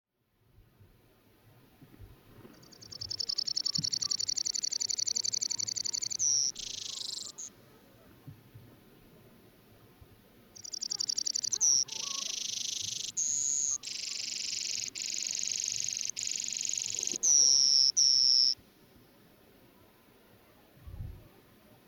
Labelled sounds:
Pechora Pipit (Anthus gustavi)
- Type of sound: song
- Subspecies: gustavi
- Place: Beringovsky Coast, Anadyrsky District, Chukotskiy, Russian Federation
- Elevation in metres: 20
- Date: 2019-06-18 16:30
- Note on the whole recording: Singing while flying in big circles